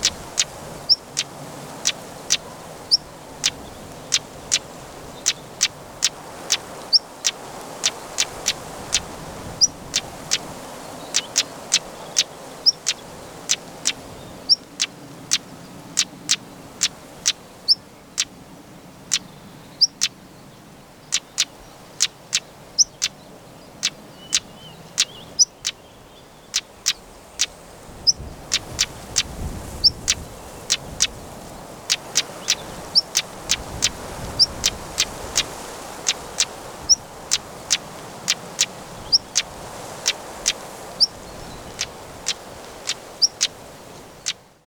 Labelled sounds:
European Stonechat (Saxicola rubicola)